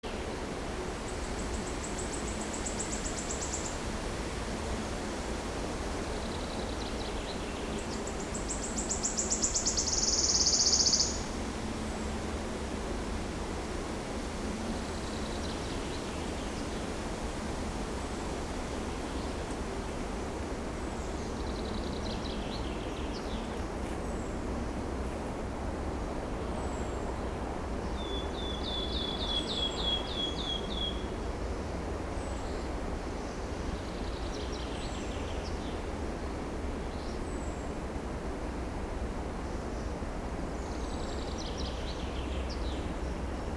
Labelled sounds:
Wood Warbler (Phylloscopus sibilatrix)
- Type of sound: song
- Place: Cheboksary, gorod Cheboksary, Chuvashia, Russian Federation
- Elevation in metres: 170
- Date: 2016-06-20 13:00